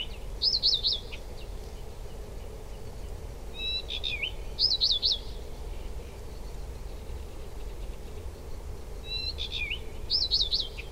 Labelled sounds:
Blyth's Reed Warbler (Acrocephalus dumetorum)